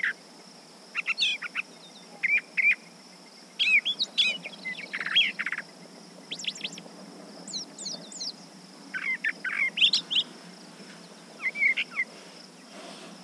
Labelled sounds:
Brown Thrasher (Toxostoma rufum)
- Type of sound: song